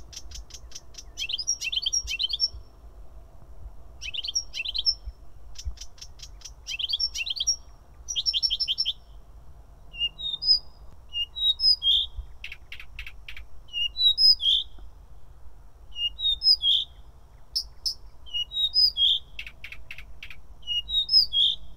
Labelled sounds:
Blyth's Reed Warbler (Acrocephalus dumetorum)